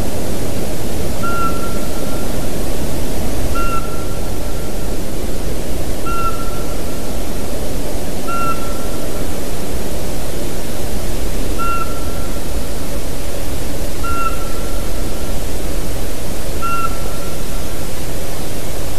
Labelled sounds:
Eurasian Pygmy Owl (Glaucidium passerinum)